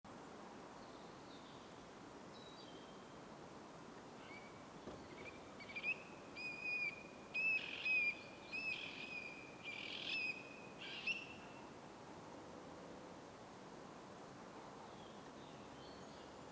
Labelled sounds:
Eurasian Stone-curlew (Burhinus oedicnemus)
- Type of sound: nocturnal flight call
- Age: adult
- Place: Great Britain (near Luton), Luton, England, United Kingdom
- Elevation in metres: 170
- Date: 2022-05-03 03:30
- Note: Exceptionally close nocmig recording